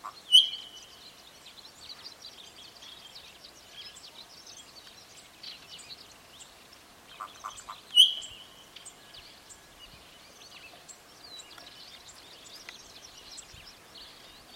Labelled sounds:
Bokmakierie (Telophorus zeylonus)